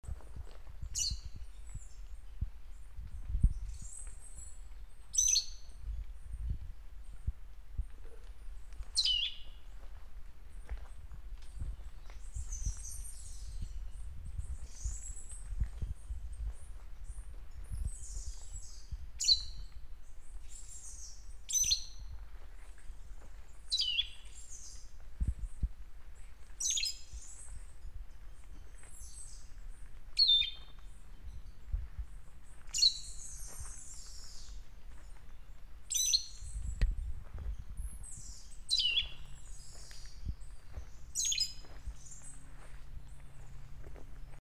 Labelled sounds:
Large-footed Finch (Pezopetes capitalis)
- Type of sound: song
- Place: Volcan Barva, Costa Rica
- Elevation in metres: 2650
- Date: 2008-07-13